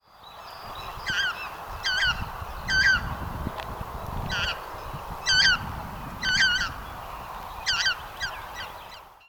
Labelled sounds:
Lesser White-fronted Goose (Anser erythropus)
- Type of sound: call
- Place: Finflo Hudiksvall County, Gävleborgs län, Sweden
- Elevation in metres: 30
- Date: 2023-04-27 17:30